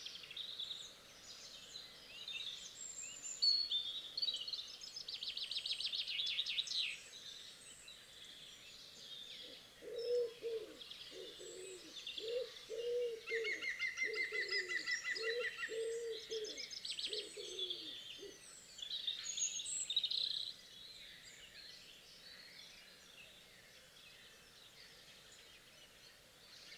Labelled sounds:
Common Wood Pigeon (Columba palumbus)